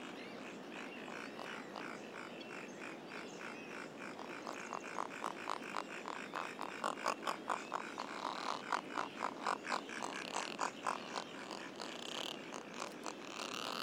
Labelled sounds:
Brown Noddy (Anous stolidus)
- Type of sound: call